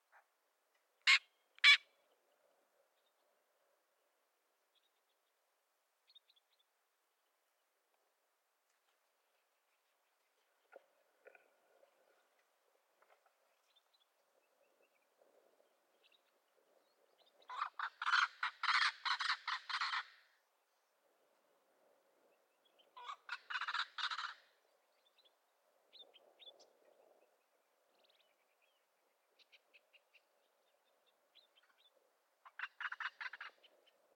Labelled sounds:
Black-bellied Bustard (Lissotis melanogaster)
- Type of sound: song